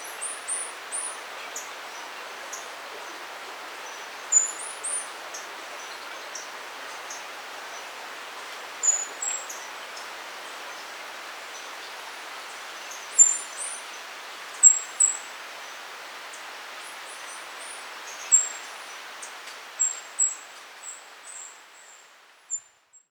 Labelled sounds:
Glistening-green Tanager (Chlorochrysa phoenicotis)
- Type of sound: song